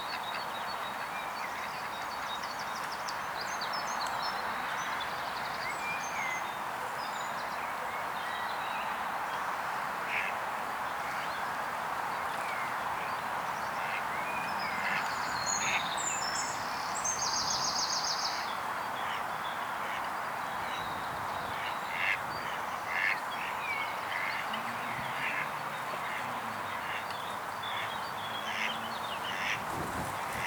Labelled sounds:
Mallard (Anas platyrhynchos)
- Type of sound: call